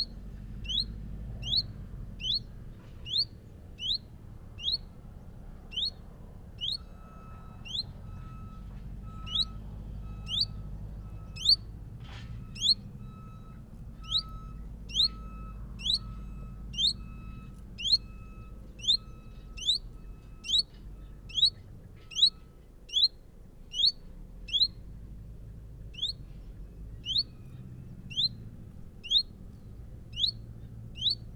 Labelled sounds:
Common Chiffchaff (Phylloscopus collybita)
- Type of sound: call